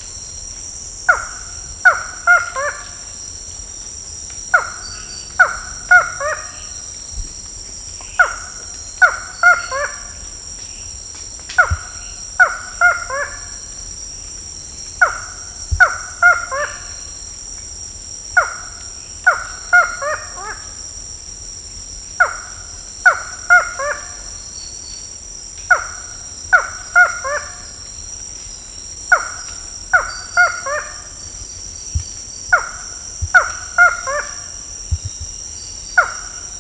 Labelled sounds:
Cryptic Forest Falcon (Micrastur mintoni)
- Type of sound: song